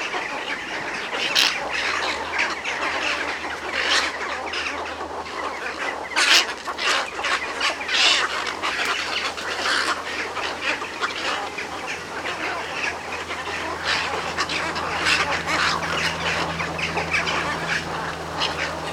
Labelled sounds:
Western Cattle Egret (Bubulcus ibis)